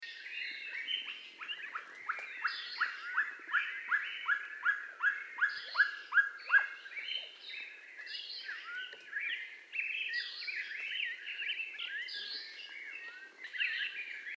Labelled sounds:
Ferruginous Pygmy Owl (Glaucidium brasilianum)
- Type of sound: call
- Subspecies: cactorum
- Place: Cañón Cieneguilla, Alamos, Sonora, MX, Mexico
- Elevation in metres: 400
- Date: 2019-07-25 05:07
- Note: one "intro series"